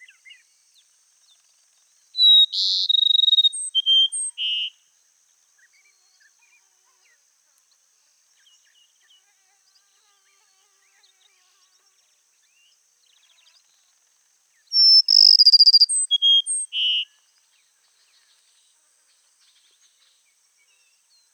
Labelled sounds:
Cassin's Sparrow (Peucaea cassinii)
- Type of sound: song